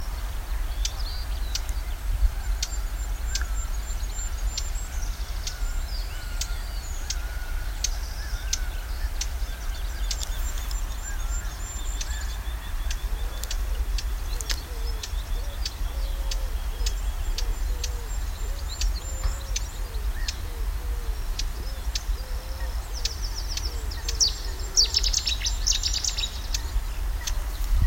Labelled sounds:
Lesser Whitethroat (Curruca curruca)
- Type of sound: alarm call, call
- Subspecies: curruca
- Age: adult
- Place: Great Britain (near Holme-next-the-Sea), Norfolk, England, United Kingdom
- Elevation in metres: 0
- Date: 2020-06-02 10:00